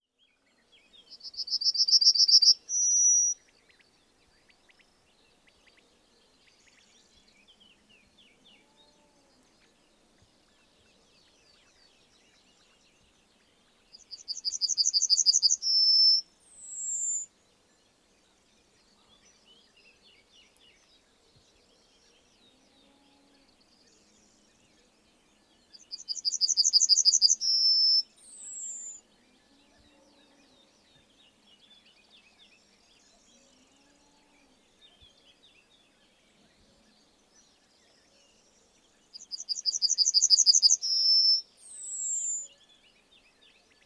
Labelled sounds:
Yellowhammer (Emberiza citrinella)
- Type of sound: song
- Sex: male
- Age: adult
- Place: Comarca Vaqueira (near Ferroy), Asturias, Principado de Asturias, Spain
- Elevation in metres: 900
- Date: 2023-06-01 7:15